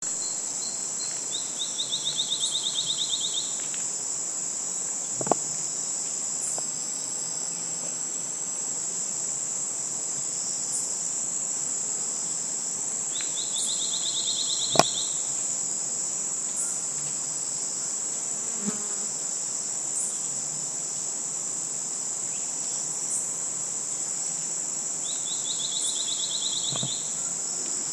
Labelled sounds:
Rose-breasted Chat (Granatellus pelzelni)
- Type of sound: song
- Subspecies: pelzelni
- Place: Cujubim, Rondônia, Brazil
- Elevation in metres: 110
- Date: 2014-11-09 06:30
- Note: FCF1164 - Fonoteca Casa da Floresta